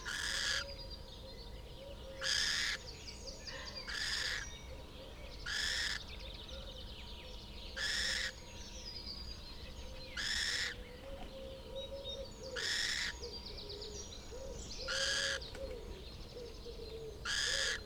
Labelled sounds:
Little Owl (Athene noctua)
- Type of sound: call